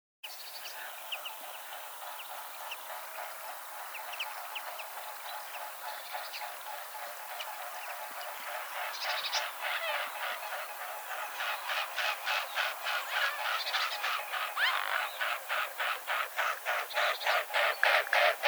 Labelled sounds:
Mute Swan (Cygnus olor)
- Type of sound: flight call
- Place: Zellsee S, Weilheim-Schongau (near Wessobrunn), Oberbayern, Bayern, Germany
- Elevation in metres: 600
- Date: 2019-10-18 09:07
- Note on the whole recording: a flying pair, passing